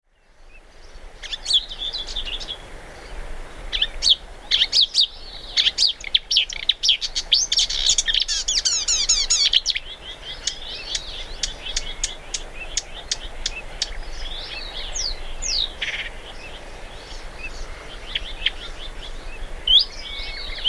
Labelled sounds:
Marsh Warbler (Acrocephalus palustris)
- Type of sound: song
- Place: Borgholm, Kalmar län, Sweden
- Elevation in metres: 10
- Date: 2015-06-06 04:00